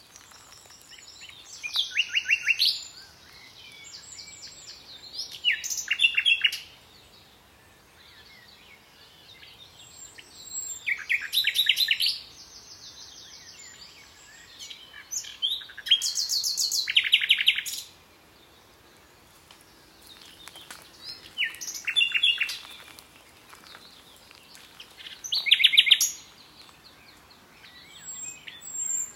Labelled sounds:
Common Nightingale (Luscinia megarhynchos)
- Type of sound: song
- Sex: male
- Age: adult
- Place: RSPB Pulborough Brooks, West Sussex, England, United Kingdom
- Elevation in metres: 30
- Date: 2022-05-14 07:30
- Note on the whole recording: Edited in Audacity. Trimmed/high-pass-filter/normalised -3 decibels mixed scrub. bird changed singing posts but was seen this was part of my Global Big Day Challenge